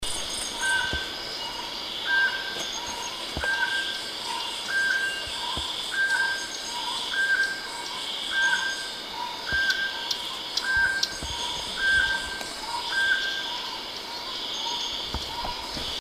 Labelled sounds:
Shovel-billed Kookaburra (Clytoceyx rex)
- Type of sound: song
- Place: Ok Menga near Tabubil, Western Province, Papua New Guinea
- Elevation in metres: 800
- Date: 2009-08-13 05:30